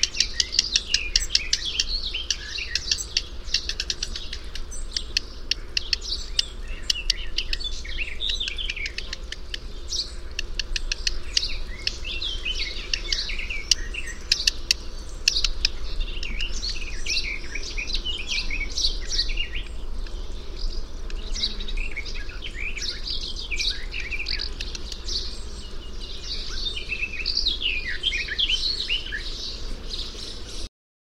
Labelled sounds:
Black Redstart (Phoenicurus ochruros)
- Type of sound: song